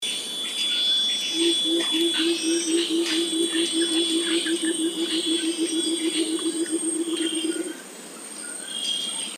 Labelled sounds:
Black-girdled Barbet (Capito dayi)
- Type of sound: song
- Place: Cristalino Jungle Lodge, MT, Brazil
- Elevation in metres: 250
- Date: 2009-09-22 08:10